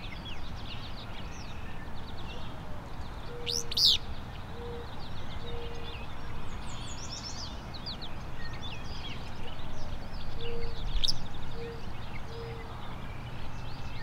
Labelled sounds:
Willow Flycatcher (Empidonax traillii)
- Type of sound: song